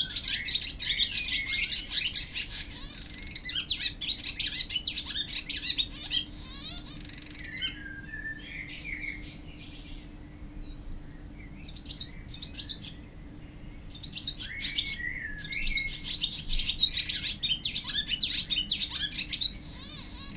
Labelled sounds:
Barn Swallow (Hirundo rustica)
- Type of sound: song